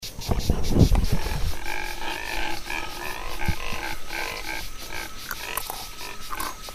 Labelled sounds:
Neotropic Cormorant (Nannopterum brasilianum)
- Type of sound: call
- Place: Estancia San Alonso (CLT), Ibera, Corrientes, Argentina
- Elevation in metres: 50
- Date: 2012-01-13
- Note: Flock roosting